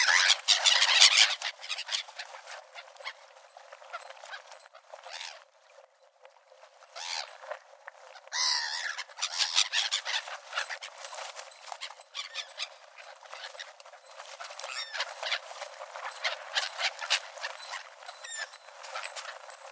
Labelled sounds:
Black-headed Gull (Chroicocephalus ridibundus)
- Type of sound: call